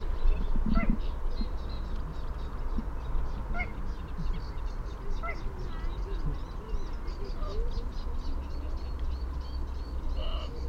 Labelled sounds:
Little Crake (Zapornia parva)
- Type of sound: song
- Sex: male
- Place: Sorgenfridammen, Norway
- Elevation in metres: 0
- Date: 2021-06-01 22:41